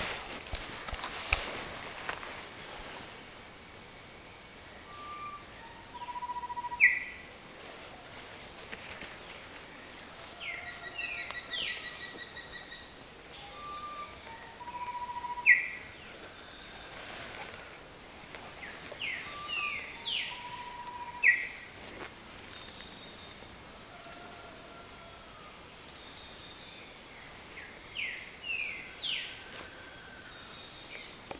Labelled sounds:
Niceforo's Wren (Thryophilus nicefori)
- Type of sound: song